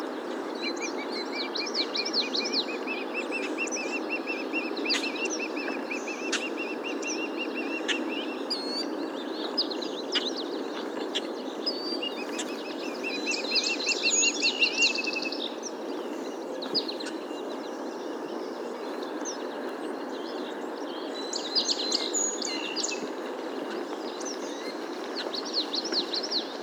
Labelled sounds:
Western Osprey (Pandion haliaetus)
- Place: Hyland Lake Park Reserve - Recreation Area (near Bloomington), Hennepin County, Minnesota, United States
- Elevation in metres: 260
- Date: 2023-07-13 06:00